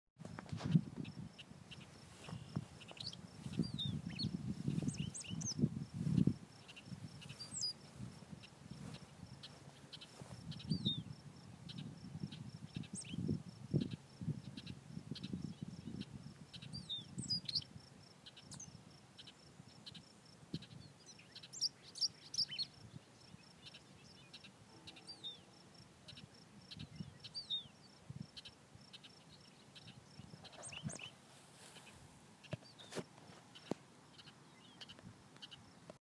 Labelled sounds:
Bobolink (Dolichonyx oryzivorus)
- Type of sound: song
- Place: Croton Point Park, Croton, New York, United States
- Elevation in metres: 10
- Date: 2015-06-25 16:30